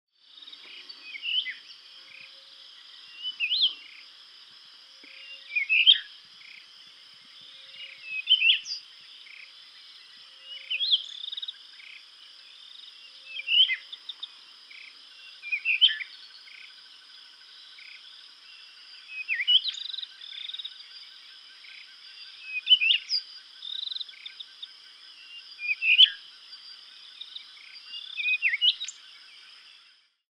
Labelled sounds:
Cape Robin-Chat (Cossypha caffra)
- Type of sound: song
- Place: Plains around Chelinda, Nyika NP, Malawi
- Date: 2017-12-10 17:00